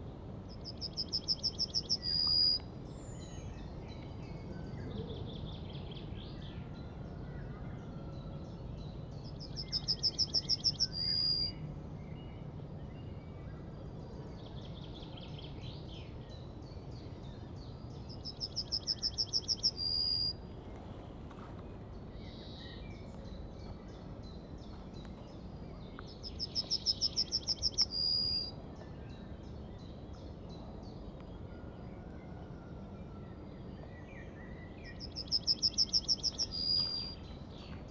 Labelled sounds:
Yellowhammer (Emberiza citrinella)
- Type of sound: song